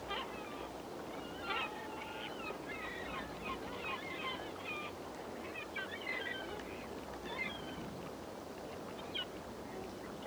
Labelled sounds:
Vega Gull (Larus vegae)
- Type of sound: nocturnal flight call
- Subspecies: mongolicus
- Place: Ögiy, Ulziit, Arkhangai, Mongolia
- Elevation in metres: 1300
- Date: 2022-09-09 06:00